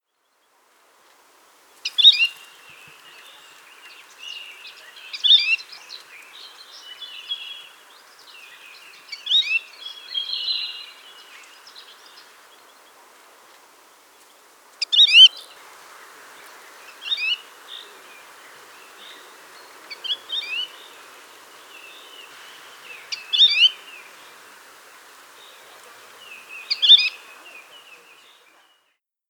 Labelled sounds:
Woodlark (Lullula arborea)
- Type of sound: call
- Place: Val Rosandra, Trieste, Friuli-Venezia Giulia, Italy
- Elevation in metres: 110
- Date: 2012-05-06 16:00